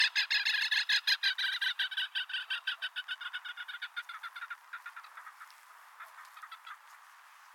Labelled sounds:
Southern Lapwing (Vanellus chilensis)
- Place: Ushuaia, Ushuaia Department, Tierra del Fuego Province, Argentina
- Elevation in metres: 0
- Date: 2023-02-20 17:00